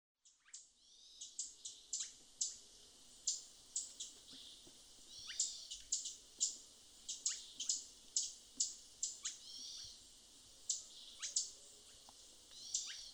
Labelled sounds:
Ovenbird (Seiurus aurocapilla)
- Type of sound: call
- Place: Morazan, El Salvador
- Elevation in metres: 1400
- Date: 2013-11-03 08:00